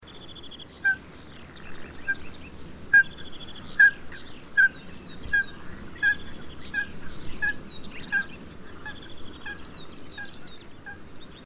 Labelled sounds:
Eurasian Coot (Fulica atra)
- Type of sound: call
- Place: Narew River Valley (near Wizna), Podlaskie Voivodeship, Poland
- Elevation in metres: 100
- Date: 2014-04-25 10:30
- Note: habitat: flooded meadows in river valley